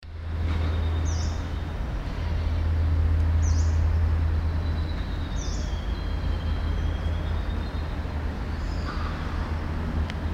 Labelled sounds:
Yellow-browed Warbler (Phylloscopus inornatus)
- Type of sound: call
- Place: Bº Dumboa, Irun, Gipuzkoa, Euskadi, Spain
- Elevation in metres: 0
- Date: 2016-12-26 12:00